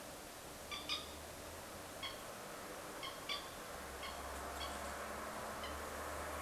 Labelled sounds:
Common Moorhen (Gallinula chloropus)
- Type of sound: nocturnal flight call
- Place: Zeist, Zeist, Utrecht, Netherlands
- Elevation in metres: 0
- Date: 2021-06-01 00:00
- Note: Recorder this call on an AudioMoth at midnight. Location is urban near a forest. Sounds like a raptor?